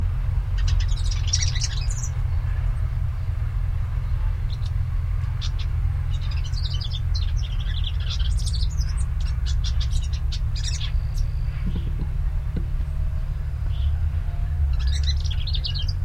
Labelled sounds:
House Wren (Troglodytes aedon)
- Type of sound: song
- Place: Los gonzales, San Miguel Allende mexico, Mexico
- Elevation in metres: 2000
- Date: 2015-11-07 08:00
- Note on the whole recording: may be a wren.. or a mimicry